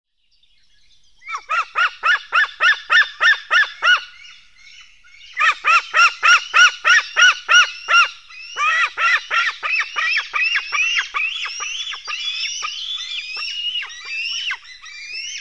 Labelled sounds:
White-tailed Eagle (Haliaeetus albicilla)
- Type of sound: begging call
- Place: Saunja, Noarootsi Parish, Lääne maakond, Estonia
- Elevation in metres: 0
- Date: 2016-07-01 04:16